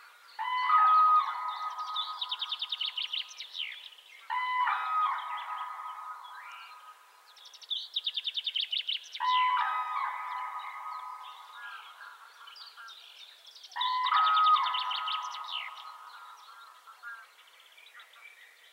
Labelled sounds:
Common Crane (Grus grus)
- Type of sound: song